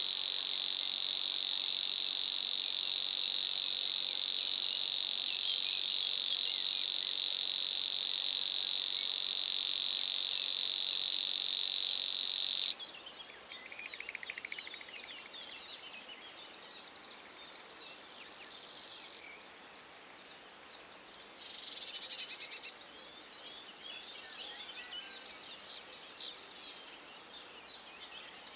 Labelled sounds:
Savi's Warbler (Locustella luscinioides)